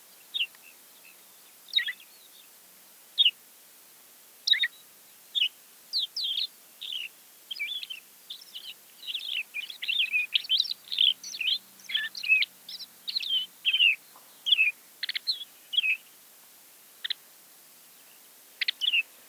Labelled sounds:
Lapland Longspur (Calcarius lapponicus)
- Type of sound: song